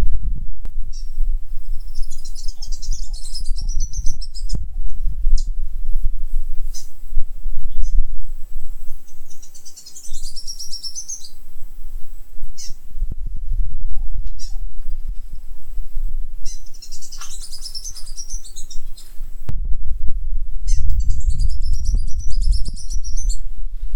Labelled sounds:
Guira Tanager (Hemithraupis guira)
- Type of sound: song